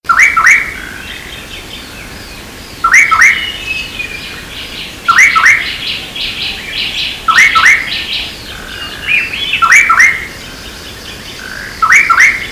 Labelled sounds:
Fülleborn's Boubou (Laniarius fuelleborni)
- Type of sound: call
- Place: Chervemba-area_unspecified_meters, Ndundulu Forest, Udzungwa Mts, Tanzania
- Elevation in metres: 2130
- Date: 1991-09-06 06:57
- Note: Most typical